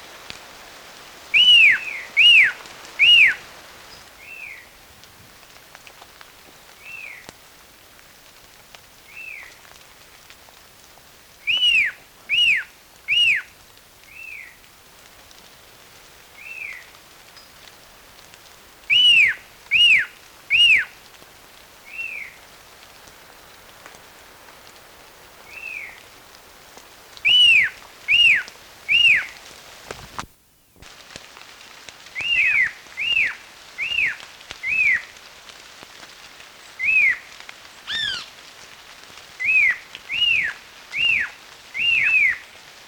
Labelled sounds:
Ocellated Tapaculo (Acropternis orthonyx)
- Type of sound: song